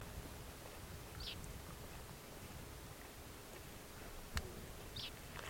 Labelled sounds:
Oriental Plover (Charadrius veredus)
- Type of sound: call, flight call
- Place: Bulgan, Ömnögovi, Mongolia
- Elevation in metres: 1400
- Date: 2017-05-22 05:00